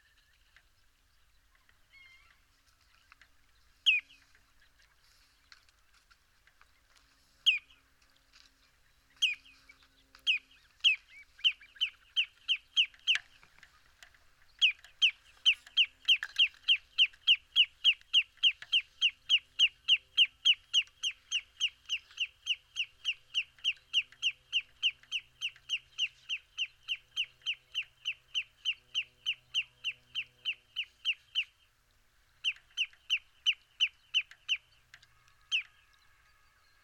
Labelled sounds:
Lesser Yellowlegs (Tringa flavipes)
- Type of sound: alarm call